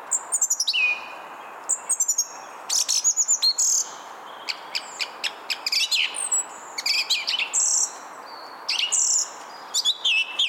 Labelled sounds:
Song Thrush (Turdus philomelos)
- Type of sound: song